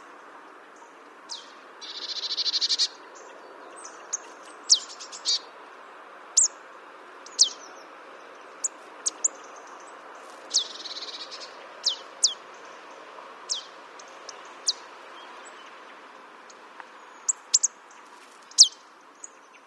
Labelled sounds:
Marsh Tit (Poecile palustris)
- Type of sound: call